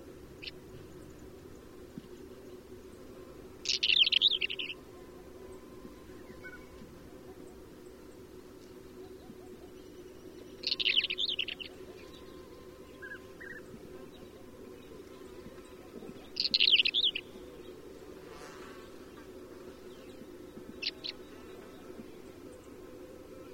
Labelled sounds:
Western Black-eared Wheatear (Oenanthe hispanica)
- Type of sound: song